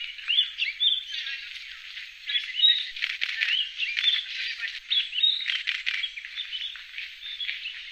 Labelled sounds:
Green-backed Flycatcher (Ficedula elisae)
- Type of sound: song
- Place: Jelutong Tower, Central Catchment Nature Reserve, Singapore
- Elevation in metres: 30
- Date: 2022-03-20 08:00